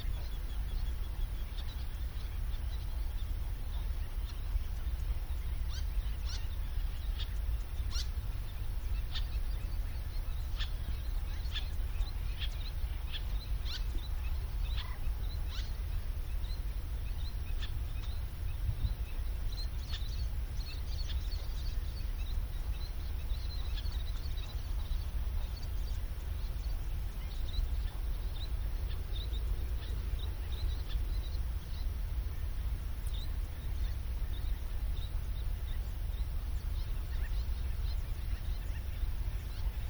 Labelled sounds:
Gull-billed Tern (Gelochelidon nilotica)
- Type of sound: call